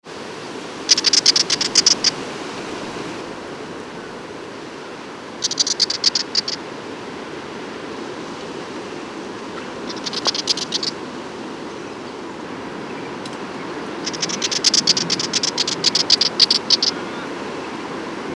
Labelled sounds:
Willie Wagtail (Rhipidura leucophrys)
- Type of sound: Alarm call
- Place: near Deniliquin, Australia
- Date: 2011-12-18
- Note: Strong wind